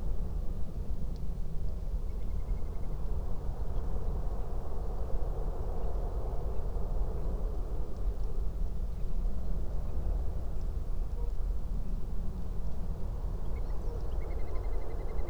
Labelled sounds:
Eurasian Whimbrel (Numenius phaeopus)
- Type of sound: flight call
- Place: Tacumshin Lake (East End), County Wexford, Ireland
- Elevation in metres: 0
- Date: 2023-01-28 01:00
- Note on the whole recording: Passing bird, several calls. Nocturnal